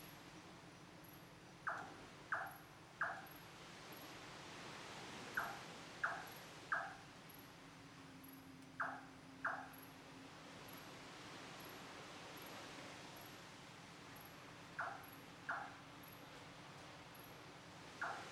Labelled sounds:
Large-tailed Nightjar (Caprimulgus macrurus)
- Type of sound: call